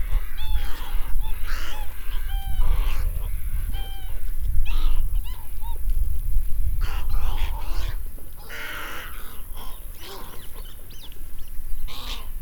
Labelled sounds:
Snowy Egret (Egretta thula)
- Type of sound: call
- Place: Finca Bayano (La Jagua Marsh), Panama
- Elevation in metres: 0
- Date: 2018-12-01 11:19
- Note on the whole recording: About 90 Snowy Egrets were feeding in relatively close quarters in shallow water in a rice field, many of which were chasing one another around while fighting for space. All of the roaring calls and the little horn-like calls were from the snowies. Black-bellied Whistling Ducks sang for about 30 sec starting at 0:15 (esp at about 0:32 to 0:46). A Great Egret called distantly at 1:05. There are no cuts within this recording